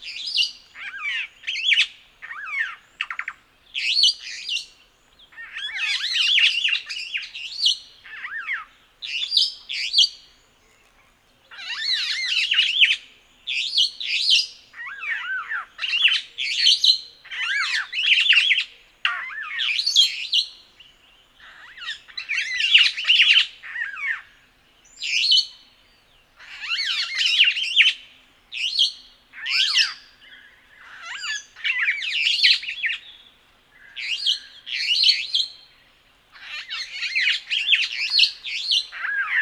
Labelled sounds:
Rüppell's Starling (Lamprotornis purpuroptera)
- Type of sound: song